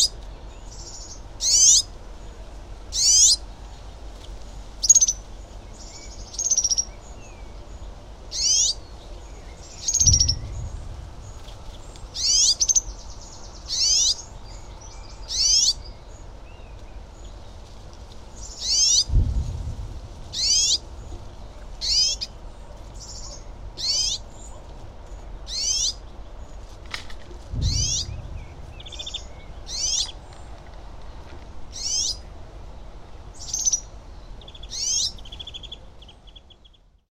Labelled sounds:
European Serin (Serinus serinus)